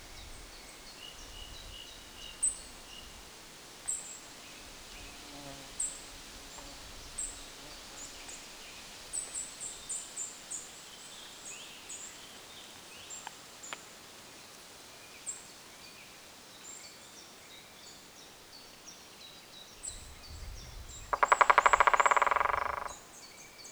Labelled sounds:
White-backed Woodpecker (Dendrocopos leucotos)
- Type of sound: drumming